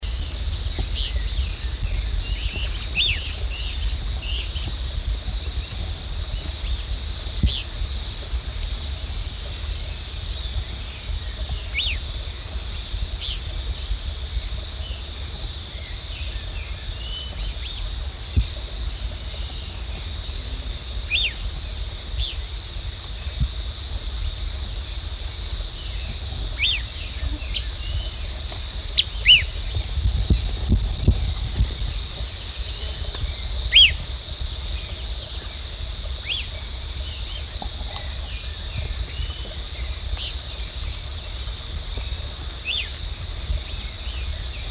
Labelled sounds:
Lesser Elaenia (Elaenia chiriquensis)
- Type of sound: call
- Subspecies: albivertex
- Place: Zamora-Chinchipe: SE Zumba: turnoff to Chito on La Chonta - El Chorro road, Ecuador
- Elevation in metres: 1150
- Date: 2003-02-08 14:10
- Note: Id. uncertain (not collected). In mixture of humid and dry forest patches, and pasture